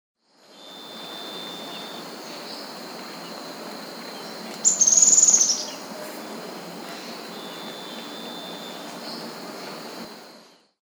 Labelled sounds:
Plain Xenops (Xenops minutus)
- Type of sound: song
- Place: San Juan Bautista Valle Nacional, San Juan Bautista Valle Nacional, Oaxaca, Mexico
- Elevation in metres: 220
- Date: 2017-12-20 06:30
- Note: One natural song from a bird in pre-dawn from edge of humid tropical forest patch